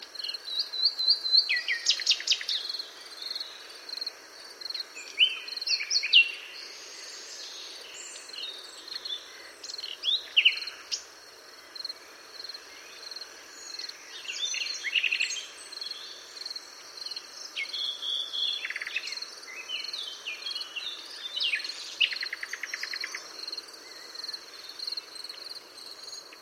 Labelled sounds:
Common Nightingale (Luscinia megarhynchos)
- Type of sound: song
- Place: Moirans, France
- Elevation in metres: 185
- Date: 2000-05-19 20:00